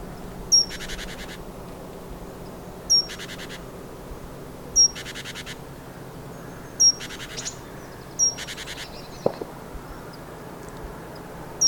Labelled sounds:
Great Tit (Parus major)
- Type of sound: call
- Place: Kalmthout, Antwerpen, Vlaanderen, Belgium
- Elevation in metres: 30
- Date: 2018-01-21 09:00